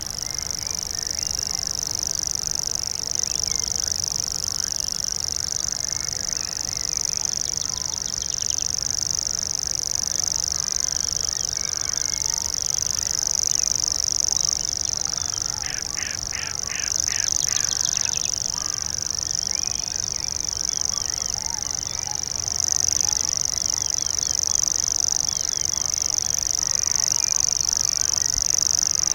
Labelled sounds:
Common Grasshopper Warbler (Locustella naevia)
- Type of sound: song
- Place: Kalmthout, Antwerpen, Vlaanderen, Belgium
- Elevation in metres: 20
- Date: 2018-04-22 00:00